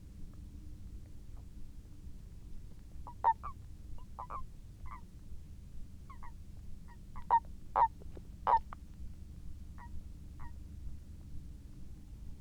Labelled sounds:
Common Toad (Bufo bufo)
- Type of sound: advertisement call